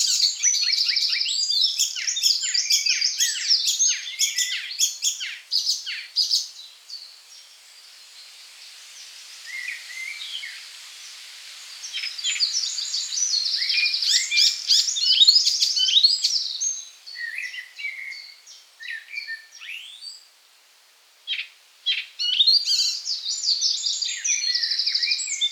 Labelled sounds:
Icterine Warbler (Hippolais icterina)